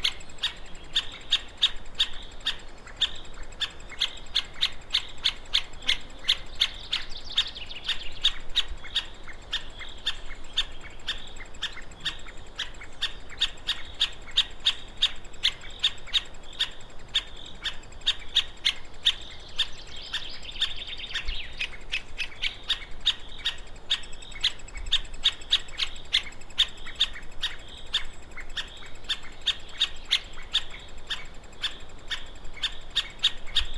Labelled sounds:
Eurasian Three-toed Woodpecker (Picoides tridactylus)
- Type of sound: alarm call